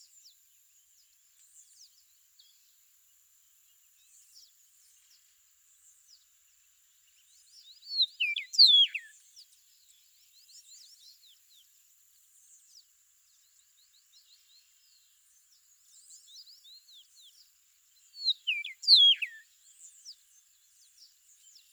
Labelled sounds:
Eastern Meadowlark (Sturnella magna)
- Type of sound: song